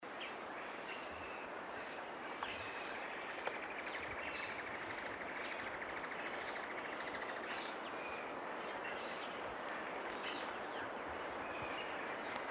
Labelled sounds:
Alagoas Foliage-gleaner (Philydor novaesi)
- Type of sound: song
- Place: Serra do Quengo, Usina Frei Caneca, Jaqueira, Pernambuco, Brazil
- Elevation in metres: 750
- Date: 2003-10-04 09:05
- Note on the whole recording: DCB 459-8